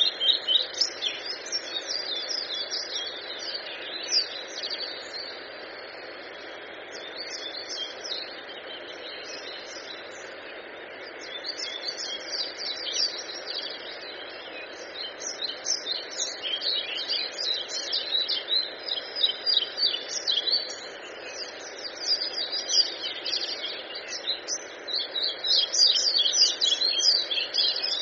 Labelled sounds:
European Pied Flycatcher (Ficedula hypoleuca)
- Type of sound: song